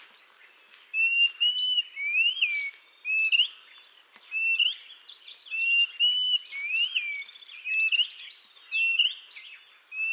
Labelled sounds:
Greater Pewee (Contopus pertinax)
- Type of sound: dawn song